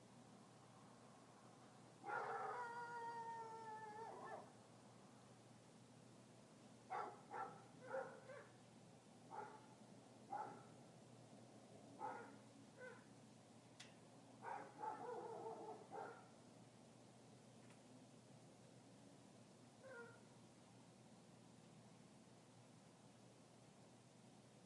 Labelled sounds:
Great Horned Owl (Bubo virginianus)
- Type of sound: call